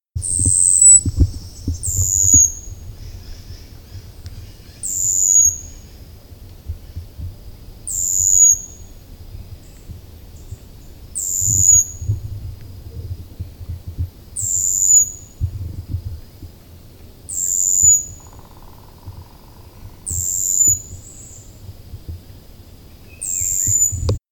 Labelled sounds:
Long-tailed Bush Warbler (Locustella caudata)
- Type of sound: song
- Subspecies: unicolor
- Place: Cinchona Research Station, Lantapan, Bukidnon, Northern Mindanao, Philippines
- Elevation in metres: 1200
- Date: 2016-08-17 06:00